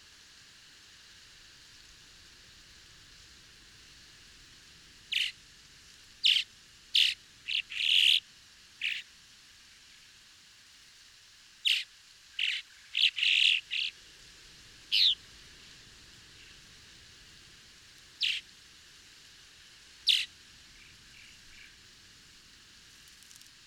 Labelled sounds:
Grey-breasted Martin (Progne chalybea)
- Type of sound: song